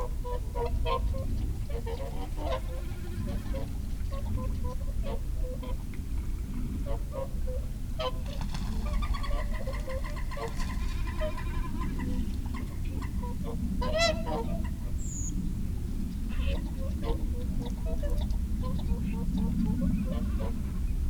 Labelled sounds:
Common Snipe (Gallinago gallinago)
- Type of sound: song
- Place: Caerlaverock WWT, Dumfriesshire, Scotland, United Kingdom
- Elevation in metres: 10
- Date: 2022-02-04 07:52